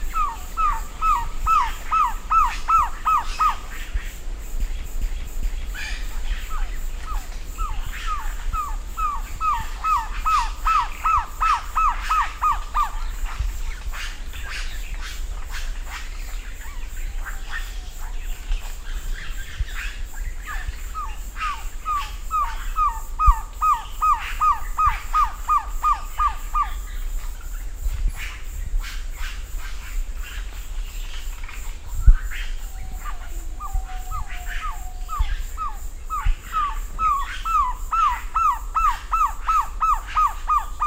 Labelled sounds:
Green-backed Trogon (Trogon viridis)
- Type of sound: song